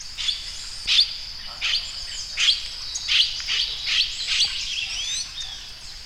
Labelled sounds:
Blue-headed Parrot (Pionus menstruus)
- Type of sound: flight call
- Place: Casa Maria, Carabobo, Venezuela
- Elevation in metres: 700
- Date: 2003-07-22 07:00
- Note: ID certainty 90%. (Archiv. tape 171 side A track 21 seq. A)